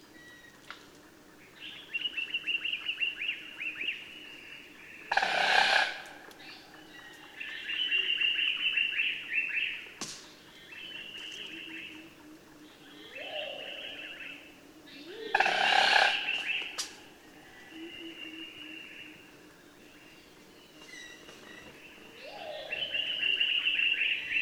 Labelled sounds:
African Broadbill (Smithornis capensis)
- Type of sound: wingnoise